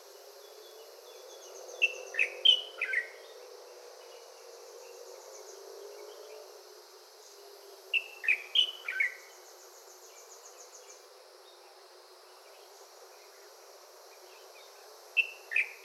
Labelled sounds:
Light-vented Bulbul (Pycnonotus sinensis)
- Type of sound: song